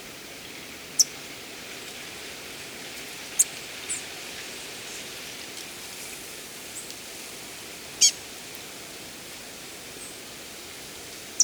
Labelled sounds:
Rufous-headed Tanager (Hemithraupis ruficapilla)
- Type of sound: call